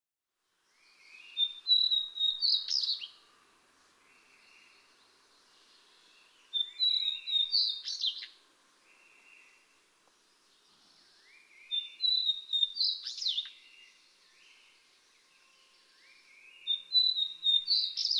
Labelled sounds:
White-bellied Redstart (Luscinia phaenicuroides)
- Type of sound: song
- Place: Beishan National Forest Park, Qinghai, China
- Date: 2019-07-07 07:00